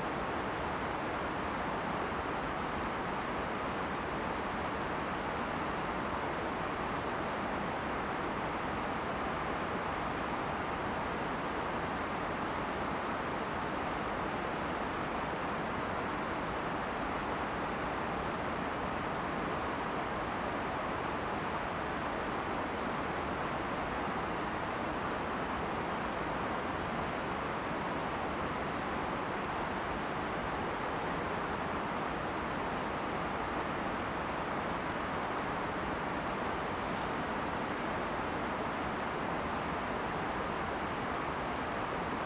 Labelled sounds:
Goldcrest (Regulus regulus)
- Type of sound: call